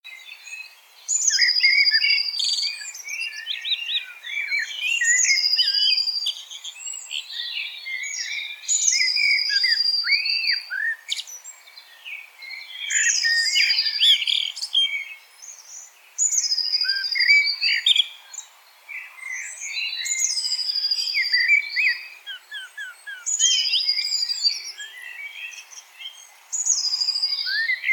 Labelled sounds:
Common Blackbird (Turdus merula)
- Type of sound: song
- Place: Geel, Antwerpen, Vlaanderen, Belgium
- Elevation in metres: 20
- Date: 2018-04-16 06:30